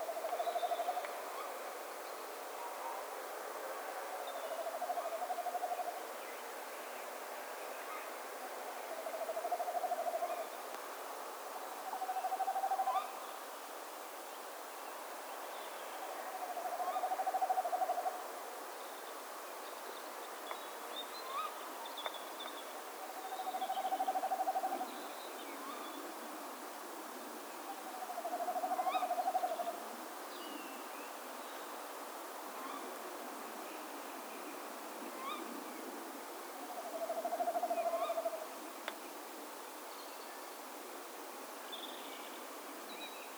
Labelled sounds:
Tawny Owl (Strix aluco)
- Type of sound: call